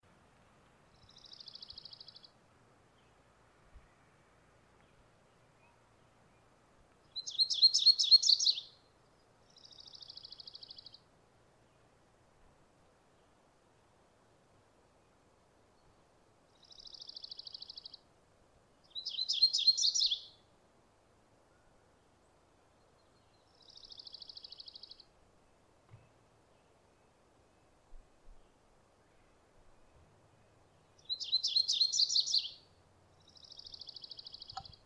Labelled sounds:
Audubon's Warbler (Setophaga auduboni)
- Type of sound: song
- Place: Manzanita Lake, Lassen National Park, California, United States
- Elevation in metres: 1800
- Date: 2017-07-08 07:30